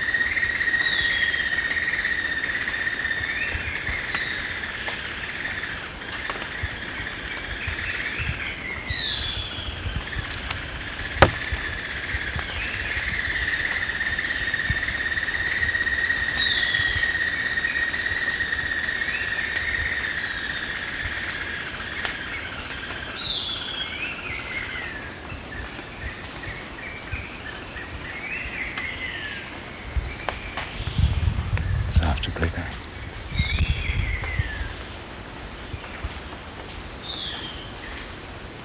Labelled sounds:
Plain-brown Woodcreeper (Dendrocincla fuliginosa)
- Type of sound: song